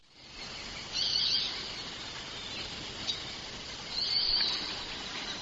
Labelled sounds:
Boat-billed Flycatcher (Megarynchus pitangua)
- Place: palumeu, Suriname
- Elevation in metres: 50
- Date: 2006-03-01 07:00